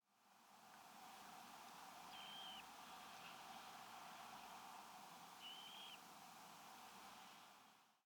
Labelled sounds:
Dunlin (Calidris alpina)
- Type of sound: nocturnal flight call
- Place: Panazol, Haute-Vienne, Nouvelle-Aquitaine, France
- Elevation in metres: 300
- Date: 2021-11-05 03:41